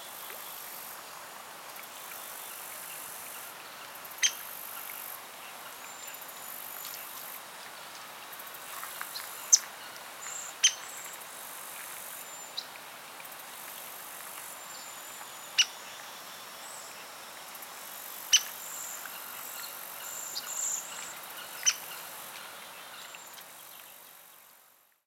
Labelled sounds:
Downy Woodpecker (Dryobates pubescens)
- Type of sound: call